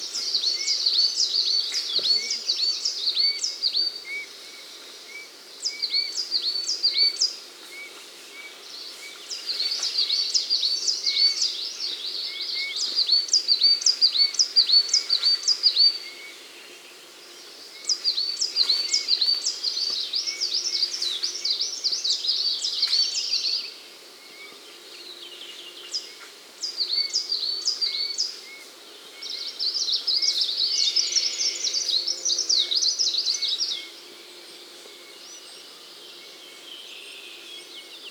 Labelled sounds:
Eurasian Bullfinch (Pyrrhula pyrrhula)
- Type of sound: call
- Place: Road to Teplie Ozera, Irkutsk Oblast, Russian Federation
- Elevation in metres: 480
- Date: 2019-06-20 05:00